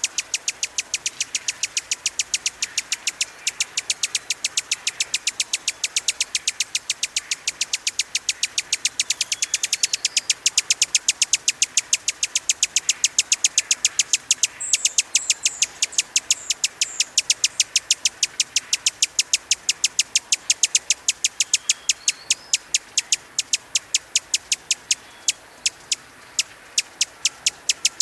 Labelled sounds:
Allen's Hummingbird (Selasphorus sasin)
- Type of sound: call